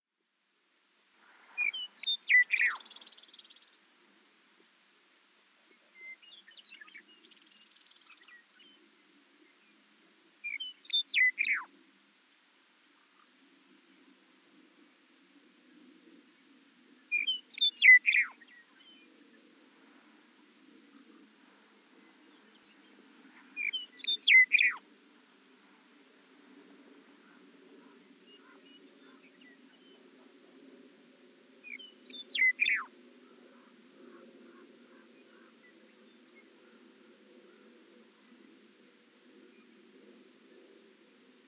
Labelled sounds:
Western Meadowlark (Sturnella neglecta)
- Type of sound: call, song
- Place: Carrizo Plain National Monument (near Santa Margarita), San Luis Obispo County, California, United States
- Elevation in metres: 600
- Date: 2019-02-24 9:20
- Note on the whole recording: Recorded in field on walk to Soda Lake. Bird about 200 feet away on bush 3 to 4 feet from ground. (Recorded with Marantz PMD 661, Sennheiser ME62, 24 inch Roché parabola). Bell's Sparrow twitter and partial song at 1:15.00 (I uploaded this section seperatly: listen XC459759